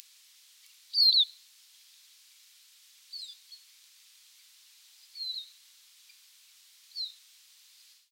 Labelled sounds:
Eurasian Siskin (Spinus spinus)
- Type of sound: flight call
- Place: Gießen (near Hungen), Gießen, Hessen, Germany
- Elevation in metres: 140
- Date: 2019-11-16 10:30